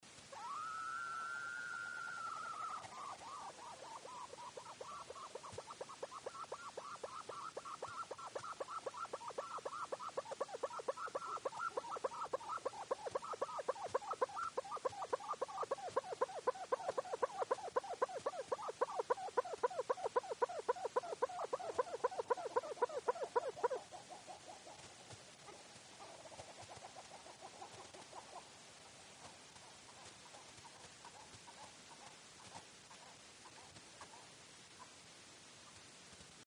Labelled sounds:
Willow Ptarmigan (Lagopus lagopus)
- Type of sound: call
- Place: Tanada Lake, Wrangell - St. Elias National Park, Alaska, United States
- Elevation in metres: 900
- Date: 2015-03-30 08:24